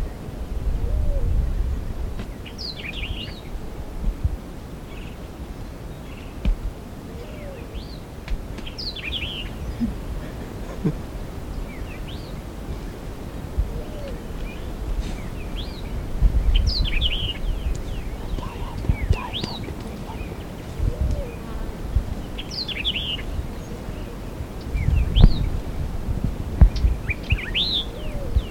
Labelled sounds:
White-eyed Vireo (Vireo griseus)
- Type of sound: song